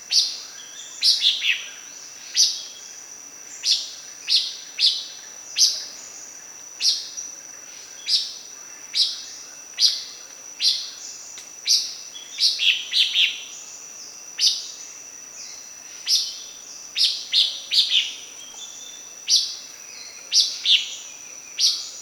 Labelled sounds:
Moustached Babbler (Malacopteron magnirostre)
- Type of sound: alarm call